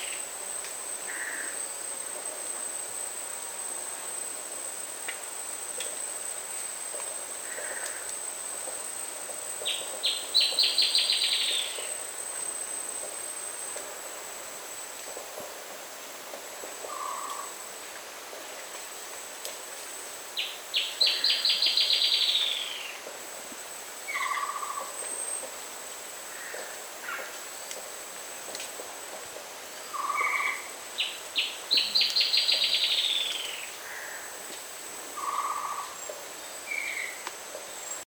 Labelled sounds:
Striated Antbird (Drymophila devillei)
- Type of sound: song